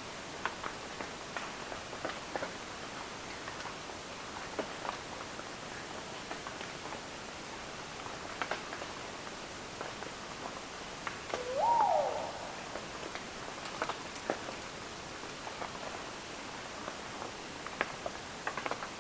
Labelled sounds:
African Wood Owl (Strix woodfordii)
- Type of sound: call